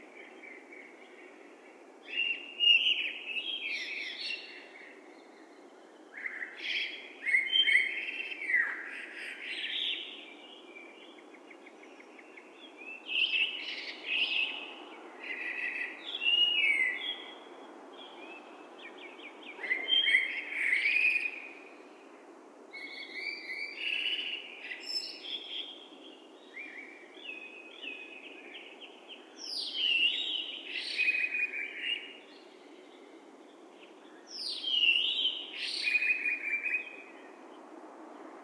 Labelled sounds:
Chinese Blackbird (Turdus mandarinus)
- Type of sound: dawn song